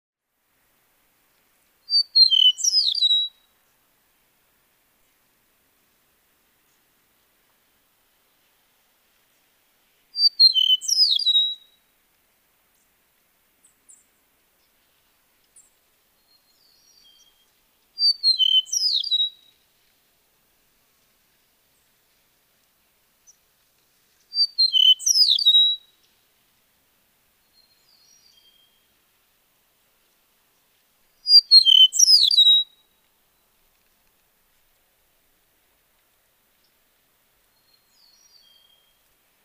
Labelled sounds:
Eastern Meadowlark (Sturnella magna)
- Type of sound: song
- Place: River Lakes Conservation Area near Viera, Brevard Co, Florida, United States
- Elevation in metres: 0
- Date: 2018-11-29 07:23